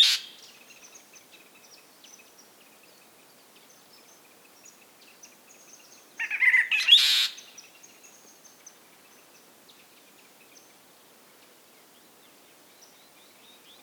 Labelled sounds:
Reunion Bulbul (Hypsipetes borbonicus)
- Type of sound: song